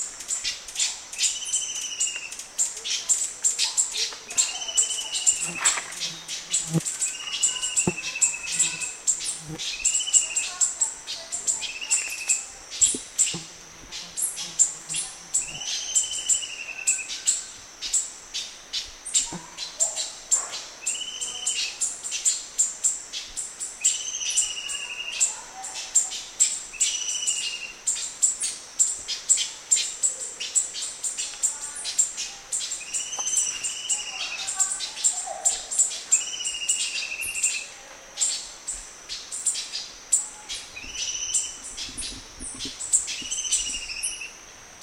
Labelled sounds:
Trilling Gnatwren (Ramphocaenus melanurus)
- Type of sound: song
- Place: Roura, Crique Saint-Georges, French Guiana
- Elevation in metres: 10
- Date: 2018-10-28 11:00
- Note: In mixed flock, bird not seen. Quite atypical so not 100% sure about it